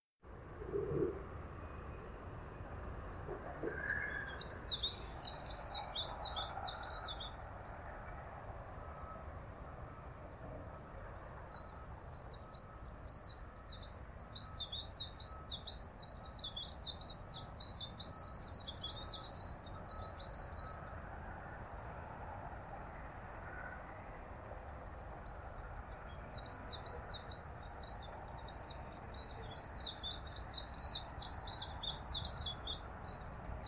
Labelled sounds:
Common Chiffchaff (Phylloscopus collybita)
- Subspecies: tristis
- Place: Тошкент, Qibray tumani, Toshkent Viloyati, Uzbekistan
- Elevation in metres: 440
- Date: 2021-04-09 00:00
- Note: I used noise reduction and a high pass filter. Scrub vegation and medium high trees, a.o. Willow on stony, sandy river bed of Chirchiq river. 3 birds feeding in mid level of tree, quiet slow moving through the branches. One bird was singing. I though they all were Chiffchaffs, but this song is onknown for me fo a Chiffchaff